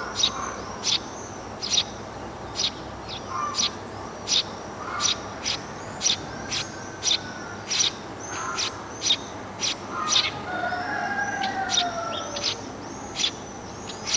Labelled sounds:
Common Swift (Apus apus)
- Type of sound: flight call